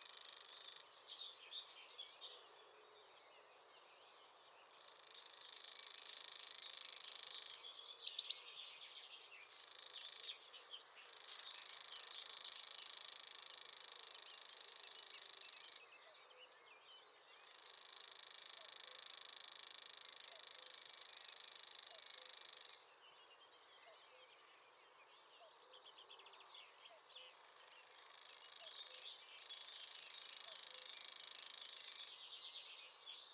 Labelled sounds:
Common Grasshopper Warbler (Locustella naevia)